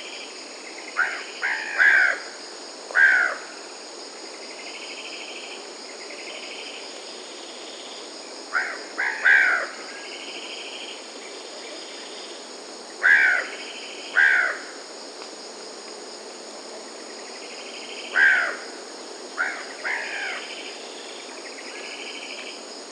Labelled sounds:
Small Crow (Corvus samarensis)
- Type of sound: call